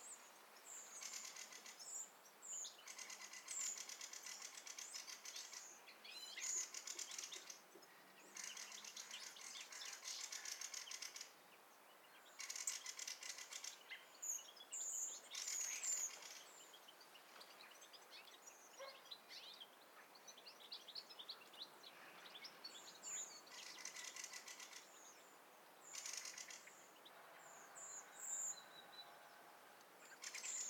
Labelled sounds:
Mistle Thrush (Turdus viscivorus)